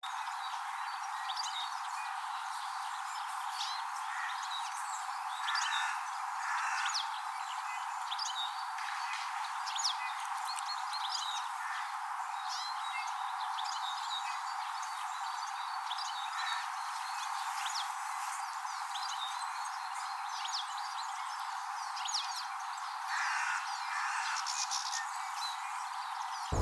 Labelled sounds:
European Goldfinch (Carduelis carduelis)
- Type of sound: call
- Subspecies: volgensis
- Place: Cheboksary, gorod Cheboksary, Республика Чувашская - Чувашия, Russian Federation
- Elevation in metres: 190
- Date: 2014-03-24 13:00